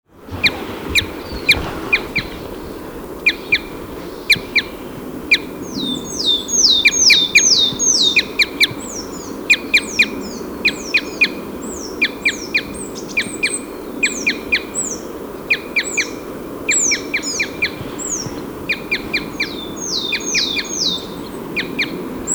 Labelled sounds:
Red Crossbill (Loxia curvirostra)
- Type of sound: call, flight call, excitement call
- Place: Hamar, Hedmark, Norway
- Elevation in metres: 200
- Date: 2020-03-01 13:13